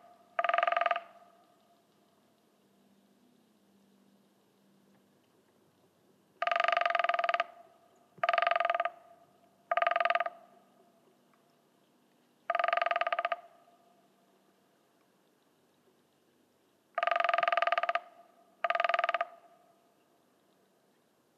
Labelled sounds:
Arizona Woodpecker (Leuconotopicus arizonae)
- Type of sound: drumming